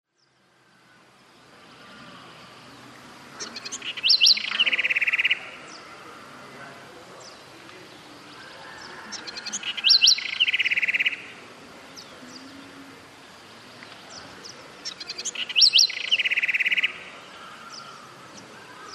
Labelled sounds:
House Wren (Troglodytes aedon)
- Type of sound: song
- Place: El Chaco, Napo, Ecuador
- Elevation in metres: 1600
- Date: 2019-09-01 07:30